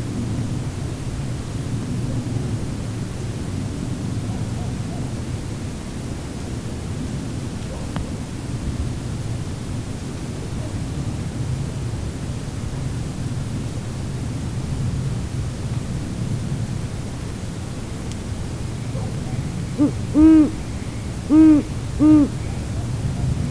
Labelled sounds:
Great Horned Owl (Bubo virginianus)
- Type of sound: call